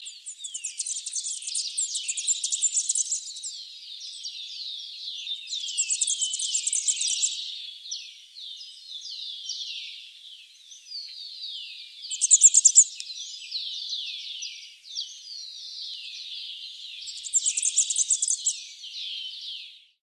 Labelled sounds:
Cinereous Conebill (Conirostrum cinereum)
- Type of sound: song
- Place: Lomas de Lachay, Lima, Peru
- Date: 2008-07-23 09:00
- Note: ID certainty 100%. (Archiv. tape 531 side A track 59 seq. A)